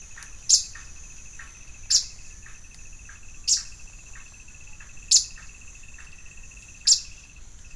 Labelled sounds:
Dusky Leaftosser (Sclerurus obscurior)
- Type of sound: call
- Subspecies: macconnelli
- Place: Carajás, Salobo area, Pará, Brazil
- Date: 2005-01-17 10:00
- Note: ID certainty 100%. (Archiv. tape 355 side A track 39 seq. B)